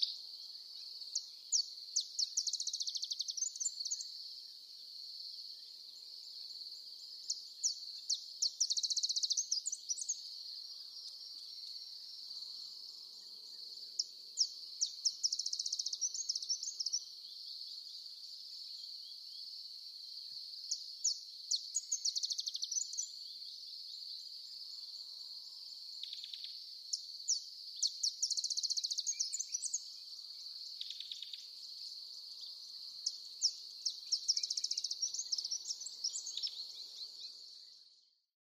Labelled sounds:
Purple-banded Sunbird (Cinnyris bifasciatus)
- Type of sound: song